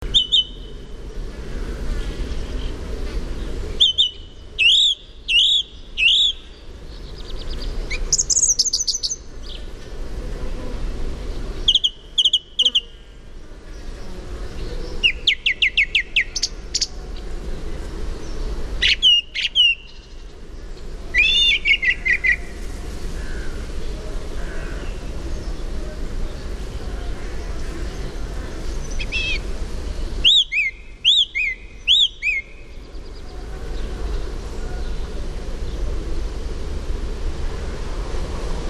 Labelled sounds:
Song Thrush (Turdus philomelos)
- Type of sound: song
- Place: Uckermark (near Lychen), Brandenburg, Germany
- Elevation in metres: 60
- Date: 2008-07-13 08:30